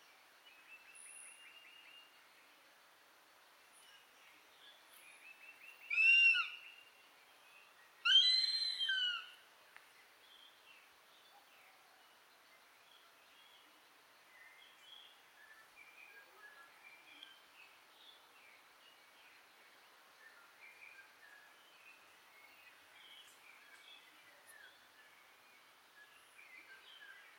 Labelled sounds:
Ayres's Hawk-Eagle (Hieraaetus ayresii)
- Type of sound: call